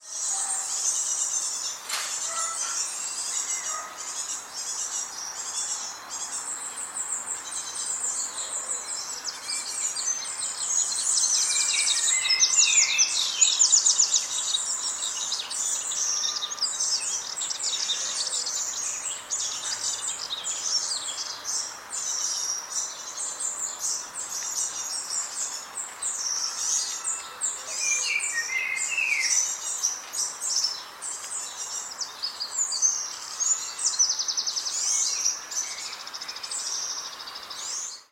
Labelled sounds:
Great Tit (Parus major)
- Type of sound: begging call
- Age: juvenile
- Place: Avenida Artur Soares, São Vicente, Braga, Portugal
- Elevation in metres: 180
- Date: 2023-05-31 11:42